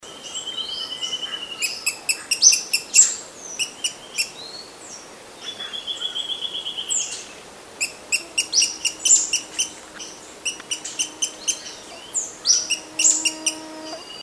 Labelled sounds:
Brown-breasted Bamboo Tyrant (Hemitriccus obsoletus)
- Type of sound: song
- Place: Itamonte, Itamonte, Minas Gerais, Brazil
- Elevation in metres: 1600
- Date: 2015-01-22 09:33